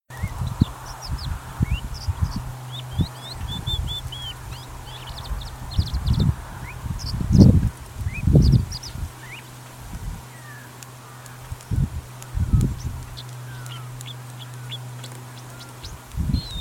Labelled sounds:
Horsfield's Bush Lark (Mirafra javanica)
- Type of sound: song
- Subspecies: horsfieldii
- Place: Bryden, Queensland, Australia
- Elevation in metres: 100
- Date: 2017-05-28 12:00
- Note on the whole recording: Several of this species singing but this one allowed me to get very close for video (audio has been extracted) Listen out for the 'mimicry' of a Brown Songlark around 24 seconds